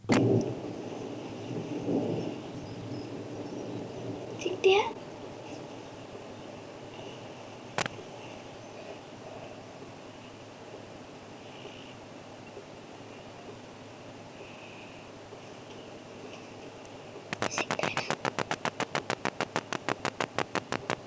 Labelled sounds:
Poecilimon martinae
- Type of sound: calling song
- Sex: male
- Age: adult
- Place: Antalya, Cirali Olimpos (ca. 60 km ssw Antalya) (30° 28' E, 36° 24' N), elev. 10 m, coll. K.-G. Heller, location: loc_HEL00018, Turkey
- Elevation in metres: 10
- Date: 2000-05-29 18:40
- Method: studio recording
- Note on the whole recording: original filename: POMT0002.wav, original species name: P. m. martinae, Dateireihenfolge 1,2,k1,3,k2,4,k3,5,k4,6,k5, 0.1 oder 1 kHz Hochpass